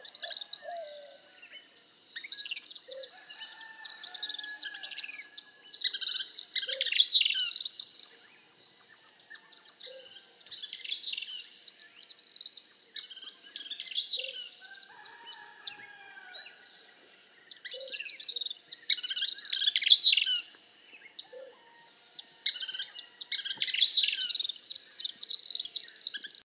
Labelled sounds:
Thick-billed Kingbird (Tyrannus crassirostris)
- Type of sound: dawn song